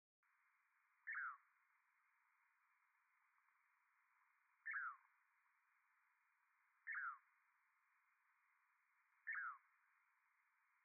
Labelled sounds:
Eared Poorwill (Nyctiphrynus mcleodii)
- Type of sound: dawn song, song
- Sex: male
- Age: adult
- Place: Tiamba, Uruapan Municipality, Michoacán, Mexico
- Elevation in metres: 2100
- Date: 2021-03-19 07:57